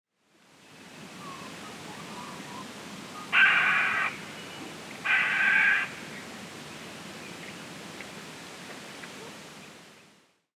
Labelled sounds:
Australian Owlet-nightjar (Aegotheles cristatus)
- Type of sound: call
- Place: Mount Wood Homestead area, Sturt NP, New South Wales, Australia
- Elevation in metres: 130
- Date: 2020-08-28 22:00
- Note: Harsh rasping calls